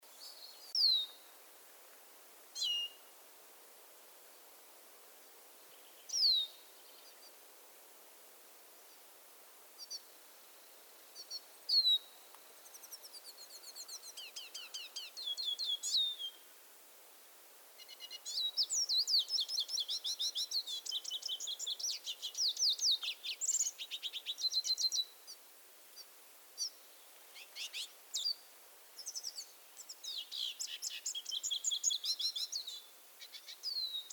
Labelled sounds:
Lesser Goldfinch (Spinus psaltria)
- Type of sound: call, song
- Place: La Corona Arriba, Sierra San Pedro Martir, Baja California, Mexico
- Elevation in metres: 2400
- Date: 2006-05-09